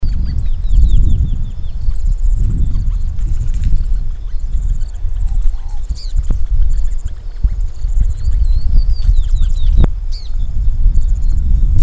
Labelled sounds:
Morelet's Seedeater (Sporophila morelleti)
- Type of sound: song
- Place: OTS station, Palo Verde National Park, Guanacaste Costa Rica, Costa Rica
- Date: 2009-05-17 6:47